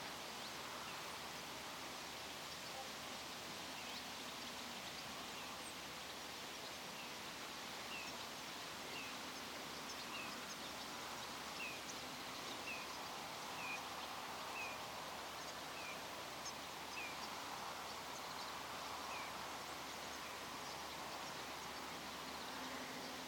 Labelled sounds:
Eurasian Dotterel (Charadrius morinellus)
- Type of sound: flight call
- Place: Sint Philipsland, Tholen, Zeeland, Netherlands
- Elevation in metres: 0
- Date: 2022-09-01 08:01